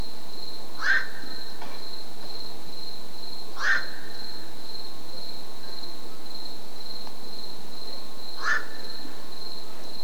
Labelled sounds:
Black-crowned Night Heron (Nycticorax nycticorax)
- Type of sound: nocturnal flight call
- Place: Beaumont-lès-Valence, Drôme, Auvergne-Rhône-Alpes, France
- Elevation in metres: 150
- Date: 2020-04-19 21:12